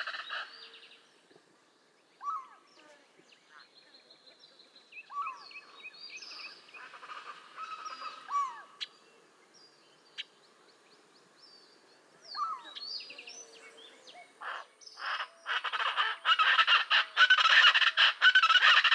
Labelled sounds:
Sinaloa Crow (Corvus sinaloae)
- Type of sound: call